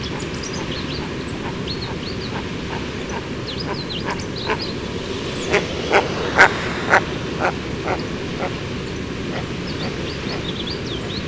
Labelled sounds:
Red-breasted Merganser (Mergus serrator)
- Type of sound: call
- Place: Baikal Ringing Station, Tankhoy, Irkutsk, Russian Federation
- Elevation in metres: 440
- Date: 2018-05-24 05:02